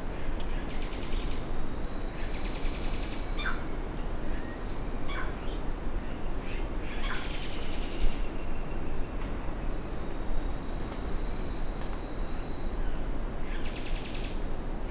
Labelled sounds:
Stresemann's Bristlefront (Merulaxis stresemanni)
- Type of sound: call